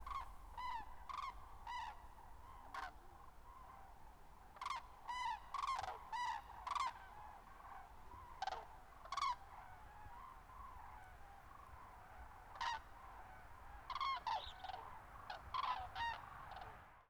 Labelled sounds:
Common Crane (Grus grus)
- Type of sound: call
- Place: Réserve Nationale de Chasse et de Faune Sauvage du Lac du Der-Chantecoq (near Giffaumont-Champaubert), Marne, Champagne-Ardenne, France
- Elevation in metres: 130
- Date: 2023-12-02 16:00
- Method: in the hand
- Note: No filter, no edit. Small group passing over my head. Flying back to the lake as the sun goes down